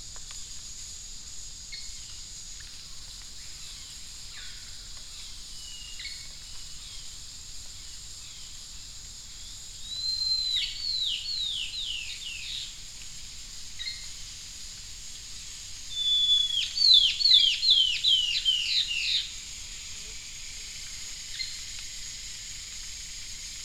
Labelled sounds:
Bare-eyed Antbird (Rhegmatorhina gymnops)
- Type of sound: song